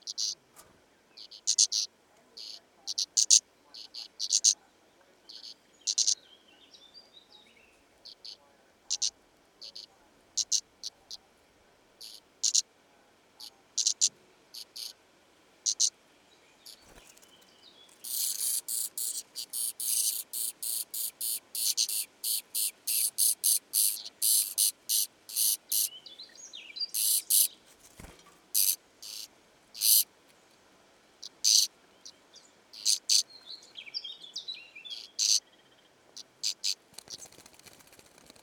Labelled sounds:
Common Redstart (Phoenicurus phoenicurus)
- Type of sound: begging call
- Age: nestling
- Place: Äskatorp, Kungsbacka Municipality, Hallands län, Sweden
- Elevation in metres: 10
- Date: 2022-06-15 13:00
- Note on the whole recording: Nestlings being fed by the parent birds. The recording was made with a lav-mic placed just outside the nesting-hole. They were breeding next to our veranda and very used to people, so they resumed feeding immediatly when I had placed the mic. The juveniles left the nest two days after the recording was made